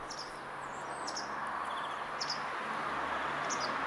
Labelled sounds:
White Wagtail (Motacilla alba)
- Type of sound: flight call
- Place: Coole, Marne, Grand Est, France
- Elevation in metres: 160
- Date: 2019-03-28 09:30